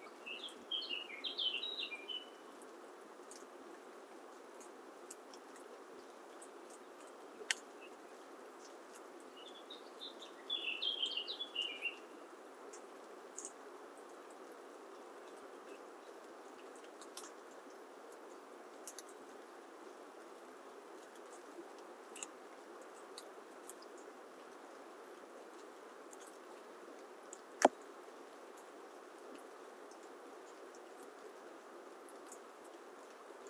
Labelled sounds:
Eurasian Blackcap (Sylvia atricapilla)
- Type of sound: song